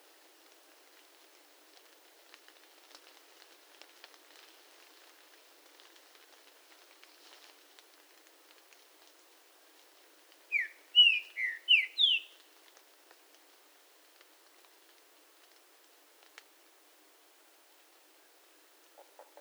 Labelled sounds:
Green-winged Saltator (Saltator similis)
- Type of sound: song